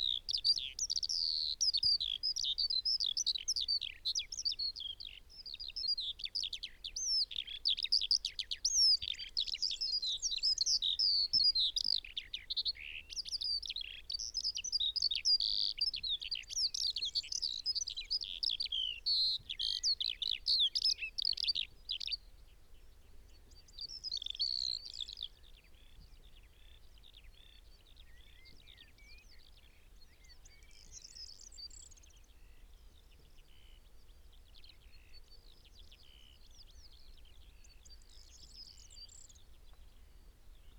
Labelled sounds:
Eurasian Skylark (Alauda arvensis)
- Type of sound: song